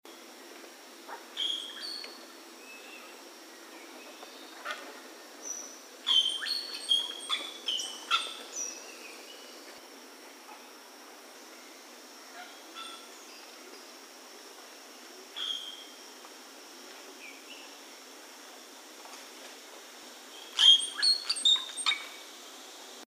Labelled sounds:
Giant Cowbird (Molothrus oryzivorus)
- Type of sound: song
- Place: Garimpinho, Araguaína, TO, Brazil
- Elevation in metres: 190
- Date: 2013-11-30 07:00
- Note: Junto de Sidnei de M. Dantas!